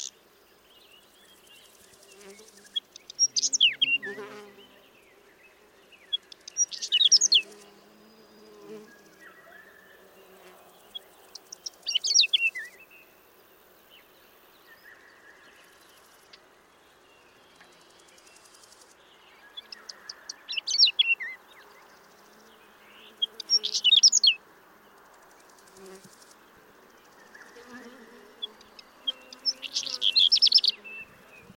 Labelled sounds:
Whinchat (Saxicola rubetra)
- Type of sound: song